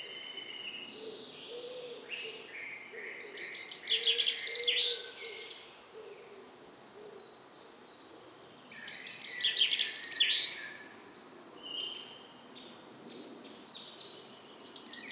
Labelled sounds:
Common Chaffinch (Fringilla coelebs)
- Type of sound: song